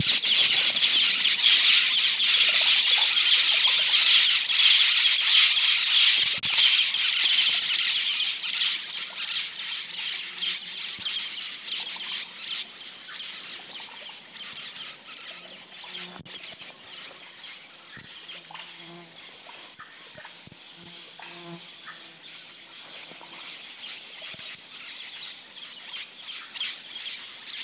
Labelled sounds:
Blue-headed Parrot (Pionus menstruus)
- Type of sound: song
- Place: Cana, Darien Province, Panama
- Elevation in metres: 850
- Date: 2019-05-02 16:35
- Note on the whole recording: A flock of about 20 parrots was flying overhead